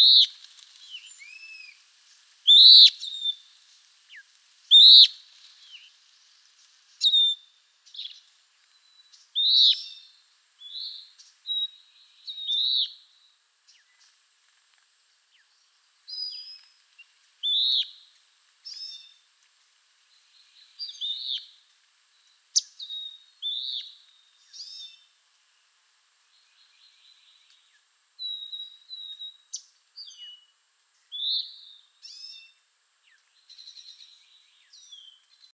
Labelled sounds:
Western Wood Pewee (Contopus sordidulus)
- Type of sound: call